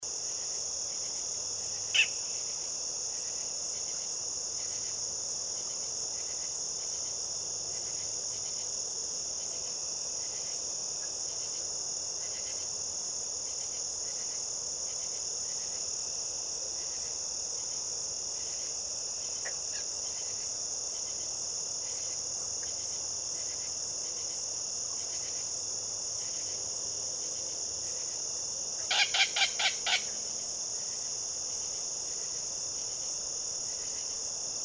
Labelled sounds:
Least Bittern (Ixobrychus exilis)
- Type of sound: call
- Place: Whitemarsh Township (near Fort Washington), Montgomery County, Pennsylvania, United States
- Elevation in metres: 100
- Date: 2019-08-13 05:32
- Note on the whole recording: Flight call followed by rack rack rack call by two birds in cattails